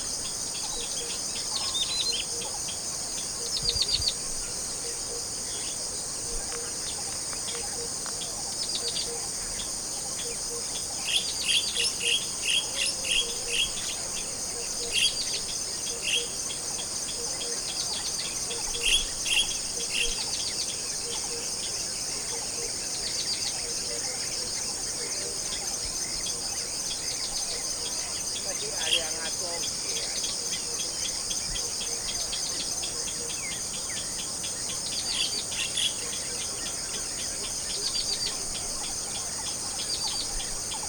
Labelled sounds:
Slaty-breasted Rail (Lewinia striata)
- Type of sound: song